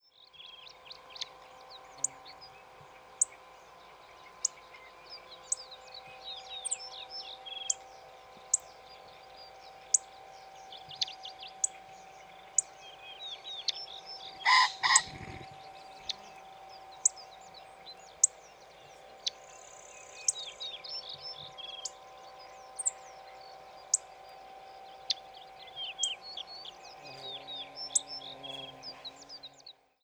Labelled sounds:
Chestnut-eared Bunting (Emberiza fucata)
- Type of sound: alarm call
- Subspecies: fucata
- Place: Muraviovka Park, Russian Federation
- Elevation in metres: 120
- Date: 2016-06-09 13:57